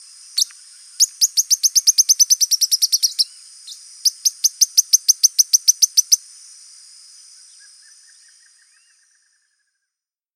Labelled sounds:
Yellow-lored Tody-Flycatcher (Todirostrum poliocephalum)
- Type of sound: song
- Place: Reserva Ecológica de Guapi Açu (REGUA), RJ, Brazil
- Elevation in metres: 30
- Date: 2015-11-26 17:20